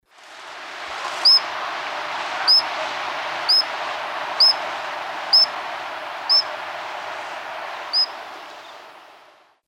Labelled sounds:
Giant Hummingbird (Patagona gigas)
- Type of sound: call
- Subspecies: peruviana
- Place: Pichincha: Tumbaco area, Ecuador
- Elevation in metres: 2400